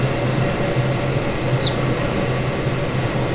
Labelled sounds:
Wood Sandpiper (Tringa glareola)
- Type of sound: nocturnal flight call
- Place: Pó, Bombarral, Leiria, Portugal
- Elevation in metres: 40
- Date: 2020-08-15 02:00
- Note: My initial guess was Embezira hortulana, but fortunately Magnus confirmed it has a single call of Wood Sandpiper